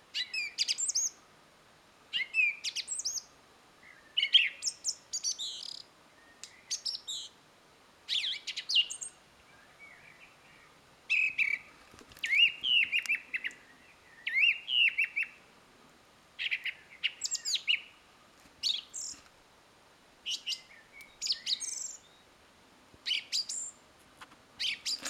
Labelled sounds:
Song Thrush (Turdus philomelos)
- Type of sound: song